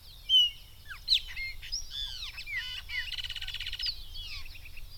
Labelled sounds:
Chopi Blackbird (Gnorimopsar chopi)
- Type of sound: song
- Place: Parque Nacional Serra da Canastra, São Roque de Minas, MG, Brazil
- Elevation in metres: 1100
- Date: 2016-12-09 05:00
- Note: Recorder: Songmeter SM2+ / Microphone: SMX-II / Amplified by factor 2.0 with Raven Pro 1.6 software. Data used in the recorder's undergraduate thesis. Universidade Federal do Rio Grande do Norte, Brazil. Part of the sound collection of the Laboratory of Bioacoustics (LaB), UFRN, Brazil